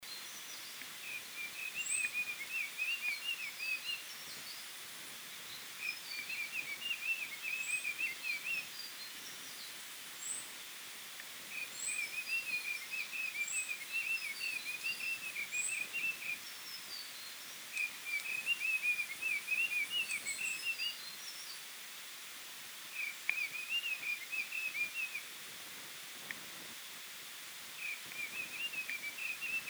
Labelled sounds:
Blue-fronted Blue Flycatcher (Cyornis hoevelli)
- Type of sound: song
- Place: Wolo, Kolaka Regency, South East Sulawesi, Indonesia
- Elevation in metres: 2150
- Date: 2018-09-19 14:21